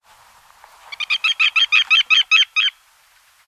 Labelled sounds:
Andean Lapwing (Vanellus resplendens)
- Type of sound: call
- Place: Pomacocha Lake, Junín, Peru
- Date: 2008-08-08 07:15
- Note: ID certainty 100%. (Archiv. tape 539 side A track 20 seq. A)